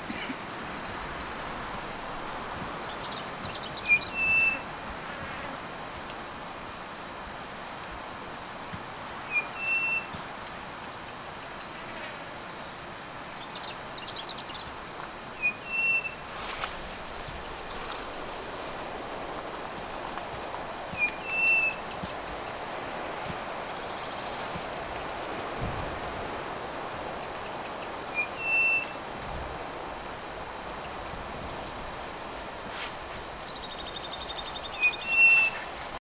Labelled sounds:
Red-shouldered Vanga (Calicalicus rufocarpalis)
- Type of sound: song